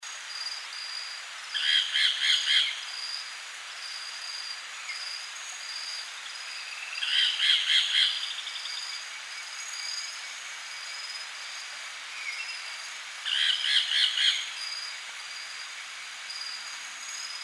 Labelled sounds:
Pernambuco Foliage-gleaner (Automolus lammi)
- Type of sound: call, song
- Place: Fazenda Pedra Branca, Estação Ecológica de Murici, Murici, Alagoas, Brazil
- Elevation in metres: 420
- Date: 2017-09-06 17:15